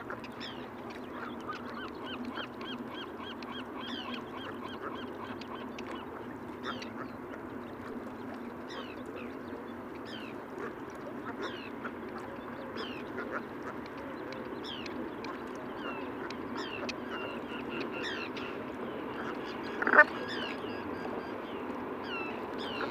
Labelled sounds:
Brant Goose (Branta bernicla)
- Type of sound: call